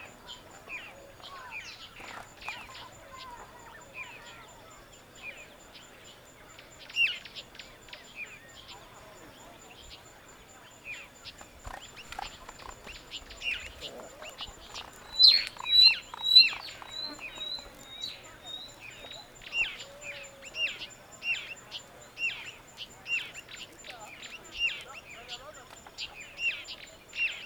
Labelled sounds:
Western Black-headed Batis (Batis erlangeri)